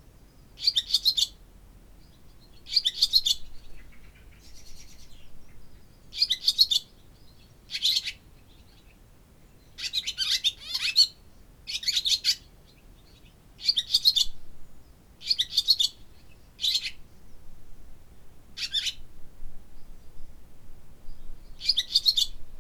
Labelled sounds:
Barn Swallow (Hirundo rustica)
- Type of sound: call